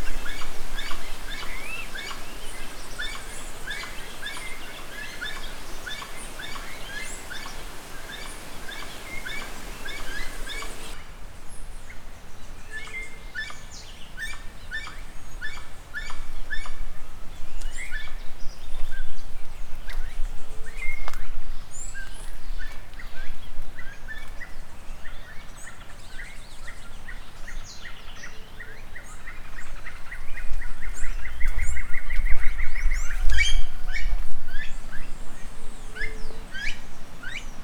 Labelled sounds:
Grey-headed Chachalaca (Ortalis cinereiceps)
- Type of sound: song